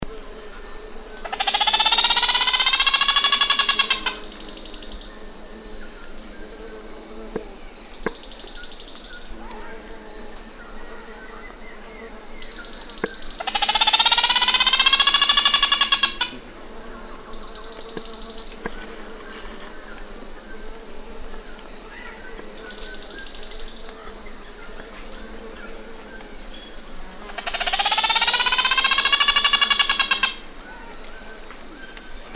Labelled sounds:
Peruvian Recurvebill (Syndactyla ucayalae)
- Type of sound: canto
- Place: FLONA de Carajás, Parauapebas-PA, Pará, Brazil
- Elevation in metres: 400
- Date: 2014-07-19 08:30